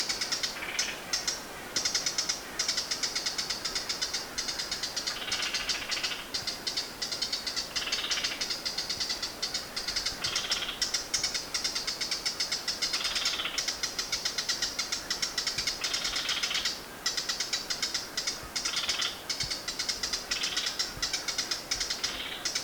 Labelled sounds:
Olive Sunbird (Cyanomitra olivacea)
- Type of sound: call
- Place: Suni camp, Chita Forest, southern Udzungwa Scarp, Tanzania
- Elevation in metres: 1571
- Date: 2019-07-08 14:17